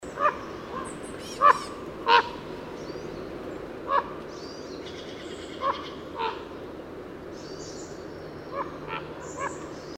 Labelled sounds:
Northern Raven (Corvus corax)
- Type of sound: call
- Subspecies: principalis
- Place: Stewart, British Columbia, Canada
- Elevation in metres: 20
- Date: 2014-06-24 11:56
- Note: 1st recording of this pair; one of a pair calling in flight